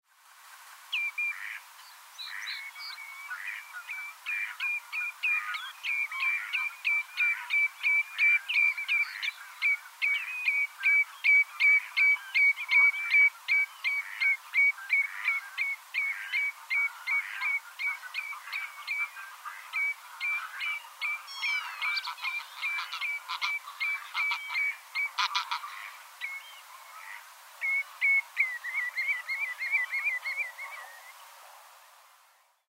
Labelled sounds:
Common Redshank (Tringa totanus)
- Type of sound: song
- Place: Buytenpark dgp, Zoetermeer, ZH, Netherlands
- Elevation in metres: -5
- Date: 2011-03-14 12:30
- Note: Songflight and landing of a pair. Airliner removed [52.074, 4.449]